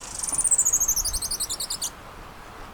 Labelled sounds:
Bronze-tailed Comet (Polyonymus caroli)
- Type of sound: call, song
- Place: Santa Eulalia road, Lima, Peru
- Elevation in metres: 2600
- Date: 2012-09-06 14:00